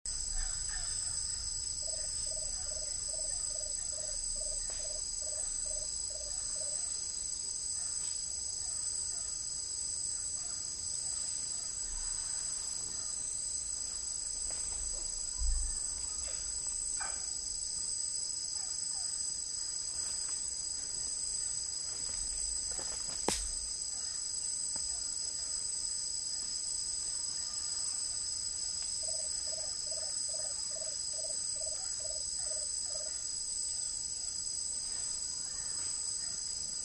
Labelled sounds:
Lemon-throated Barbet (Eubucco richardsoni)
- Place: PNN Chiribiquete, cunaré- Amú, Colombia
- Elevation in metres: 350
- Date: 2001-01-02